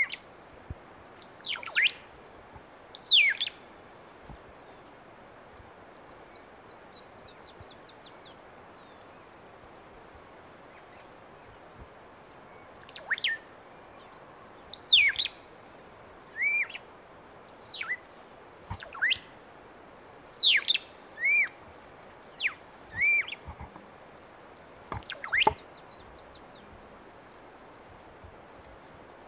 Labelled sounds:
Scrub Blackbird (Dives warczewiczi)
- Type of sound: song